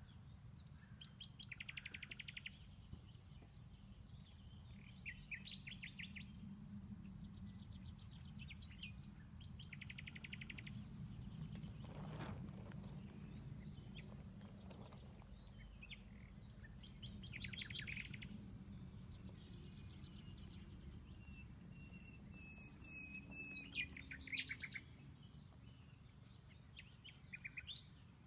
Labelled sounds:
Common Nightingale (Luscinia megarhynchos)
- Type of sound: song